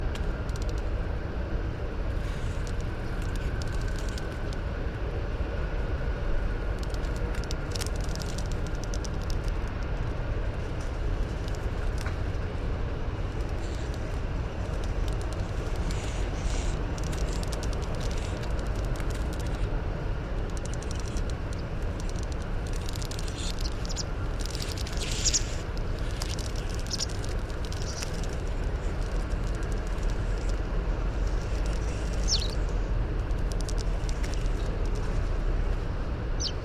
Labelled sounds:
White Wagtail (Motacilla alba)
- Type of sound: call
- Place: Nantes airport, NAntes Altantique, France
- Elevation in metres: 20
- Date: 2016-01-02 20:00
- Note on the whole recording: wildtronics nocturnal roost, around 500 birds. Mix between M. a. alba and M. a. yarrelli. Produce small calls like Morse code never heard before (by me)